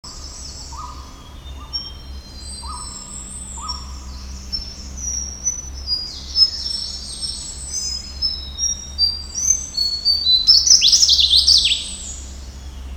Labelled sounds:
Slaty-bellied Tesia (Tesia olivea)
- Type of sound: song
- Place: KM 34.5 Trail, Doi Inthanon National Park, Thailand
- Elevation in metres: 1600
- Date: 2019-01-12 07:00